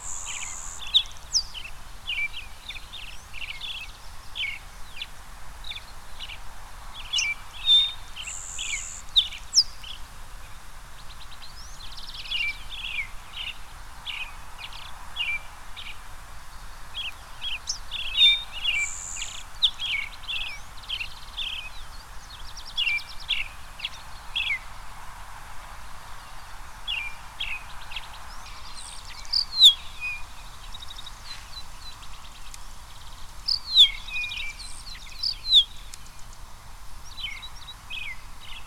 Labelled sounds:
Sierra Madre Sparrow (Xenospiza baileyi)
- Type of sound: song